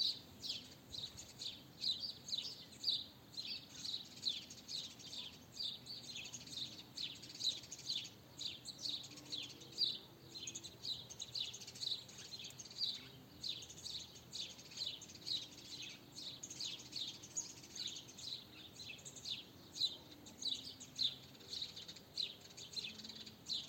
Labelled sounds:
House Sparrow (Passer domesticus)
- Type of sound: call